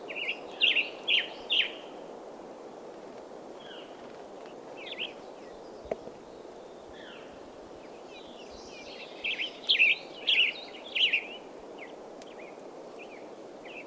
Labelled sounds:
Western Tanager (Piranga ludoviciana)
- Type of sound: song